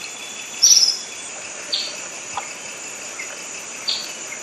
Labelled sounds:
Swallow-winged Puffbird (Chelidoptera tenebrosa)
- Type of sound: song
- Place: Presidente Figueiredo, Amazonas, Brazil
- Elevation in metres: 70
- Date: 2019-08-02 10:21